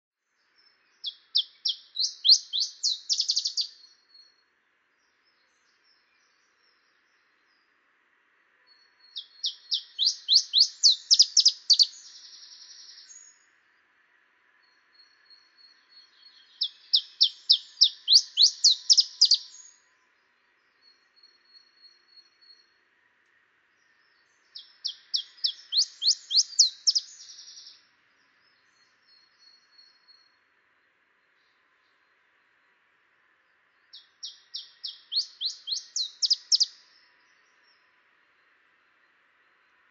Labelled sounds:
Iberian Chiffchaff (Phylloscopus ibericus)
- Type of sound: song
- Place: Dottignies, Henegouwen, Belgium
- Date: 2009-04-24 06:15